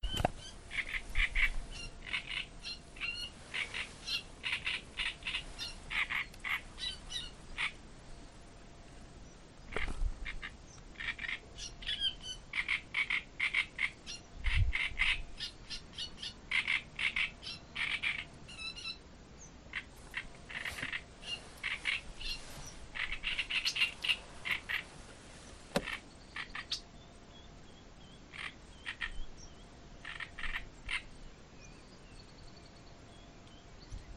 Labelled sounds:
Great Reed Warbler (Acrocephalus arundinaceus)
- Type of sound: song
- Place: Kolwezi, Katanga, Congo (Democratic Republic)
- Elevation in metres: 1400
- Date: 2018-01-04 09:00
- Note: brushy habitat, bird seen in the brush about 5 feet above ground